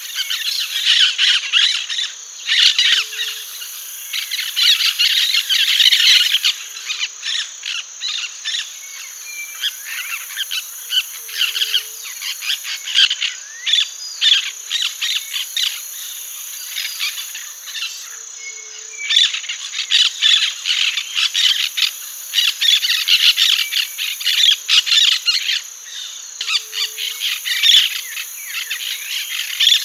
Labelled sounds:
Orange-fronted Parakeet (Eupsittula canicularis)
- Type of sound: call